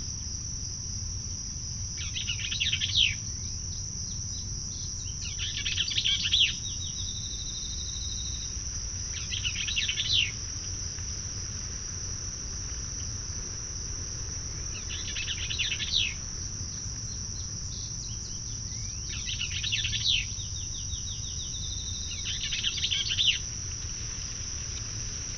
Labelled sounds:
Bell's Vireo (Vireo bellii)
- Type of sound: song